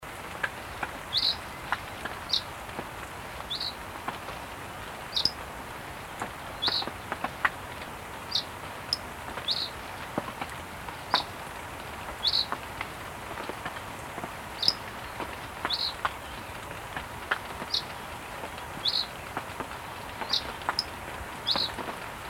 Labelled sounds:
Rufous-breasted Chat-Tyrant (Ochthoeca rufipectoralis)
- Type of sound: dawn song
- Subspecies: obfuscata
- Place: Zamora-Chinchipe: camp on Ventanilla-Christopher Parson trail, Reserva Tapichalaca, Ecuador
- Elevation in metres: 2750
- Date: 2005-09-03 06:00
- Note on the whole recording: From bush. Upper montane forest